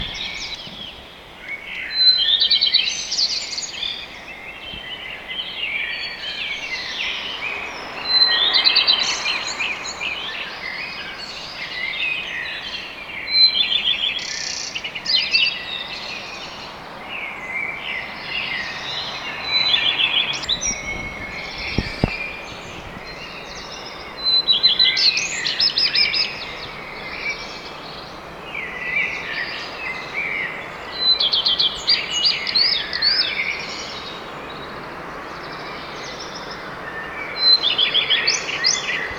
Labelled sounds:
Common Redstart (Phoenicurus phoenicurus)
- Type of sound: song
- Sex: male
- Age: adult
- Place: Chalon-sur-Saône, Saône-et-Loire, Bourgogne-Franche-Comté, France
- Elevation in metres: 190
- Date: 2020-04-22 06:00